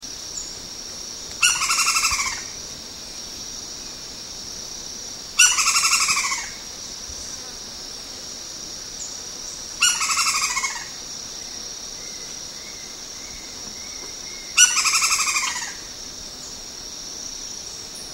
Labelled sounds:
Lineated Woodpecker (Dryocopus lineatus)
- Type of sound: song
- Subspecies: erythrops
- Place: RPPN Serra Bonita, Camacan, Bahia., Brazil
- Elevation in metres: 850
- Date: 2014-01-14 11:00